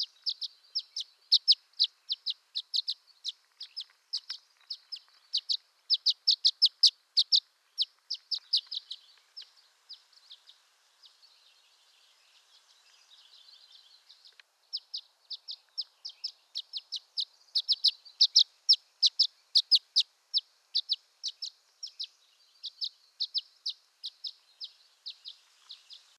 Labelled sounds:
Violet-green Swallow (Tachycineta thalassina)
- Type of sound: flight dawn song